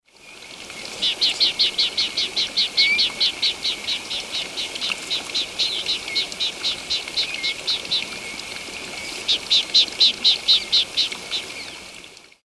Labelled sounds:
Grass Wren (Cistothorus platensis)
- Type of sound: call, calls
- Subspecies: aequatorialis
- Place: Napo: N of Papallacta, Ecuador
- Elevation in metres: 3800